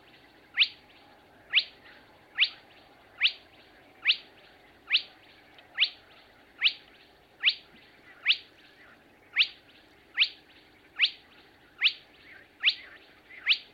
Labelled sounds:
Spotted Crake (Porzana porzana)